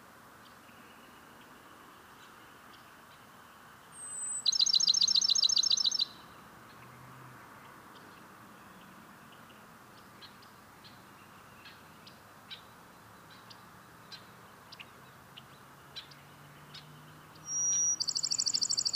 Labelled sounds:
Bachman's Sparrow (Peucaea aestivalis)
- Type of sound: song